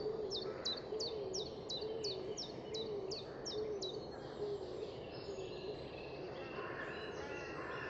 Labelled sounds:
Stock Dove (Columba oenas)
- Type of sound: song, wing beats
- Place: Ville-d'Avray, Hauts-de-Seine, Île-de-France, France
- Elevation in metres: 130
- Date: 2020-04-04 07:00